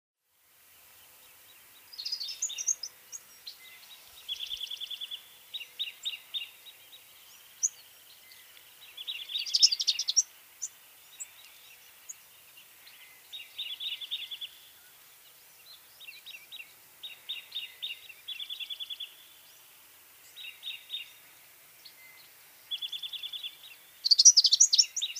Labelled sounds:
Orange-crowned Warbler (Leiothlypis celata)
- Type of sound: call, song
- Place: Sheephead Mt Rd by I-8 rest area, N of Buckman Springs Rd, Cleveland National Forest, San Diego Co, California, United States
- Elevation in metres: 1400
- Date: 2012-04-12 07:37
- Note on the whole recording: jumbled song